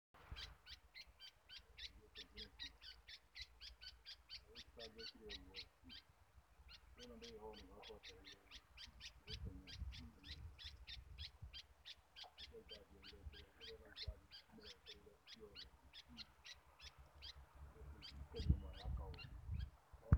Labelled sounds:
Dark-capped Bulbul (Pycnonotus tricolor)
- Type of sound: call
- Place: kwakilusu, oloitoktok, Kenya
- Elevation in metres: 1400
- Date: 2017-07-19 18:36
- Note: a single bird calling on top of a bush